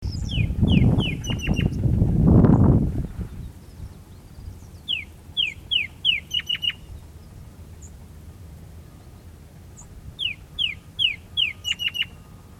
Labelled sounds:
Rattling Cisticola (Cisticola chiniana)
- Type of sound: call, song
- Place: Phalaborwa, Mopani, Limpopo, South Africa
- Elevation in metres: 400
- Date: 2019-03-25 08:00
- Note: On rehabilitated tailings dam of PMC mine